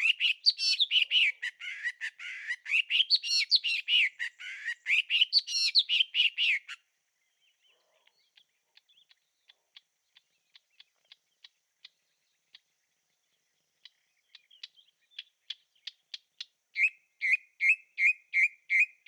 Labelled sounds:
Thick-billed Warbler (Arundinax aedon)
- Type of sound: song